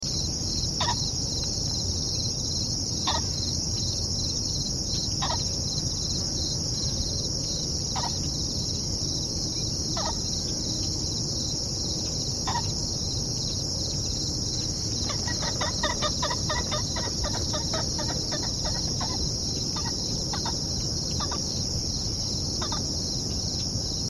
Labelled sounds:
Common Pheasant (Phasianus colchicus)
- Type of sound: call
- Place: Pedricktown, NJ, United States
- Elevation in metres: 2
- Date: 2008-08-30